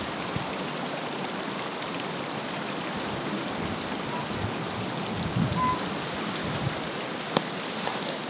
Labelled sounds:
Northern Pygmy Owl (Glaucidium californicum)
- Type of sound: call
- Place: Ash Valley - Vagrant Trap, United States
- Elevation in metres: 1600
- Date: 2017-05-12 08:01